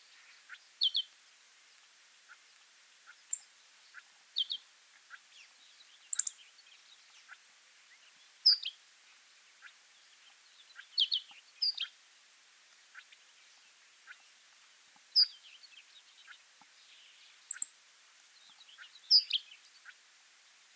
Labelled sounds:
Meadow Bunting (Emberiza cioides)
- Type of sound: flight call